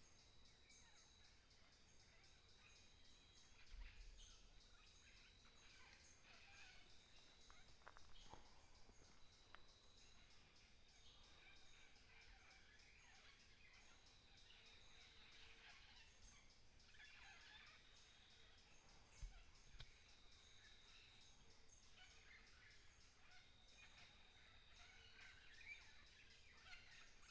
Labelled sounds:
Scaly-naped Amazon (Amazona mercenarius)
- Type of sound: call